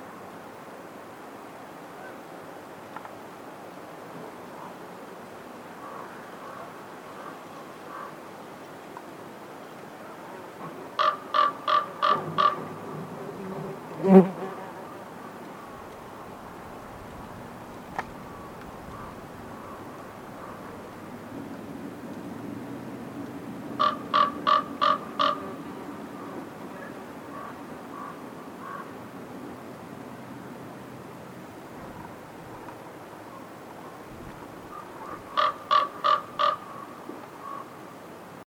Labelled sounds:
Northern Raven (Corvus corax)
- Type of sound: call